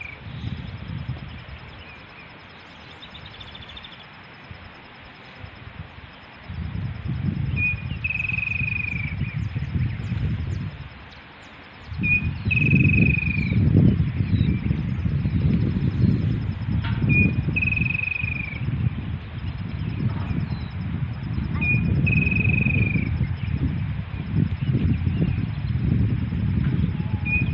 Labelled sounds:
Striped Kingfisher (Halcyon chelicuti)
- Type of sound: song